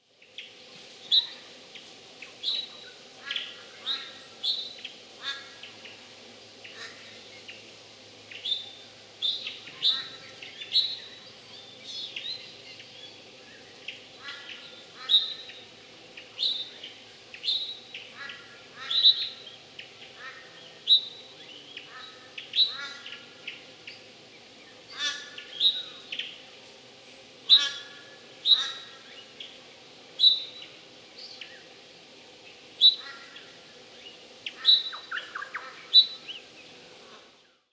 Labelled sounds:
Banded Honeyeater (Cissomela pectoralis)
- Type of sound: call
- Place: Mango Lagoon, Oyala-Thumotang NP, Queensland, Australia
- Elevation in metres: 80
- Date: 2018-08-31 08:00
- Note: I think the soft 'tuk' calls in background of this cut are Graceful Honeyeater